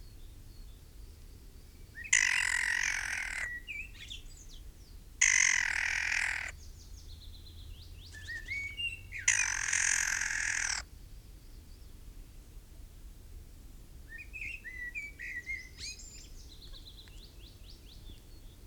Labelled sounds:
Spotted Nutcracker (Nucifraga caryocatactes)
- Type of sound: song